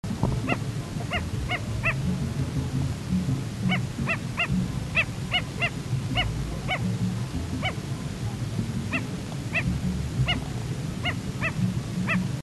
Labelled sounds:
White-backed Stilt (Himantopus melanurus)
- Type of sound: call
- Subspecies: melanurus
- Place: Lomas de Arena, Santa Cruz, Bolivia
- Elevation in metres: 350
- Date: 1999-07-18